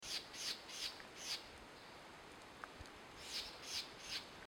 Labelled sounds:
White-naped Honeyeater (Melithreptus lunatus)
- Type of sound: call
- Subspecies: lunatus
- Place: Cowes, Victoria, Australia
- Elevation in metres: 50
- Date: 2013-01-27 08:00
- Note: An adult bird calling from a tree while searching for food